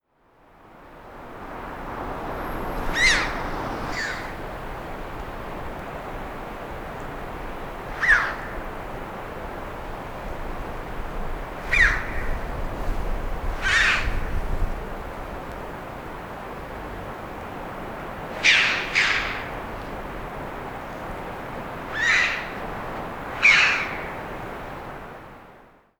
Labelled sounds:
Red-billed Chough (Pyrrhocorax pyrrhocorax)
- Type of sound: flight call
- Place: Anversa degli Abruzzi, Provincia dell'Aquila, Abruzzo, Italy
- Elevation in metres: 650
- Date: 2015-11-29 16:00